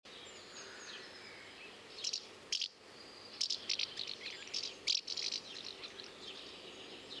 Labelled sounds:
Common House Martin (Delichon urbicum)
- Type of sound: call, flight call
- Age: adult
- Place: Drochaid Neithich, Strath Spè, Na Gaidhealtachd, Scotland, United Kingdom
- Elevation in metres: 220
- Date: 2020-06-19 06:10